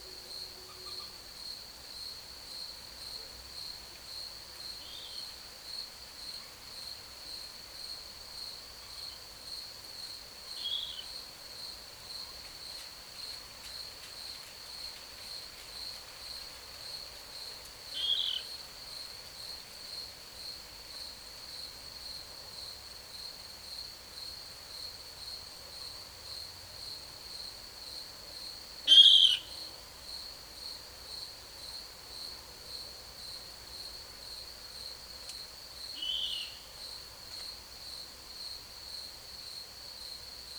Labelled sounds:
Water Rail (Rallus aquaticus)
- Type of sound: nocturnal flight call
- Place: Guerfand, Saône-et-Loire, Bourgogne-Franche-Comté, France
- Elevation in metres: 200
- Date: 2020-06-05 01:00